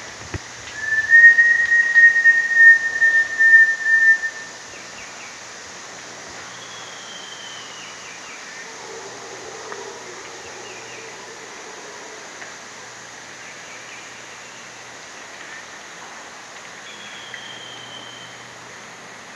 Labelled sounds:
Streak-chested Antpitta (Hylopezus perspicillatus)
- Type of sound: song